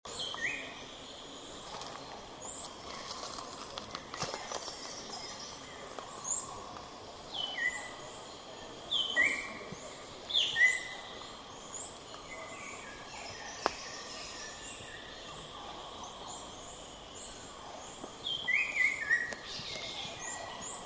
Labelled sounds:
Lesser Vasa Parrot (Coracopsis nigra)
- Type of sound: call
- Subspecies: nigra
- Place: Mantadia National Park, Moramanga, Toamasina, Madagascar
- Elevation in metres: 950
- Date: 2015-11-11 09:30
- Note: Several birds giving the typical musical whistled calls, seems much the commoner of the 2 vasa parrots in Madagascar